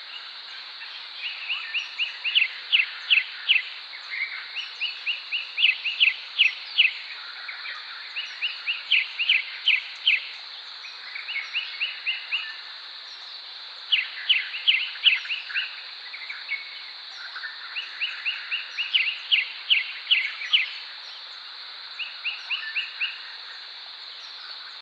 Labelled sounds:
Long-billed Forest Warbler (Artisornis moreaui)
- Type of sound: song